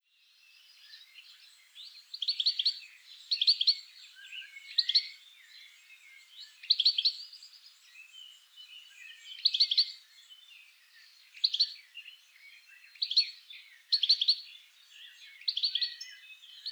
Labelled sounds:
European Goldfinch (Carduelis carduelis)
- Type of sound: song
- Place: Čížkov, Plzeň-South District, Plzeň Region, Czech Republic
- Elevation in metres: 600
- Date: 2020-05-22 09:00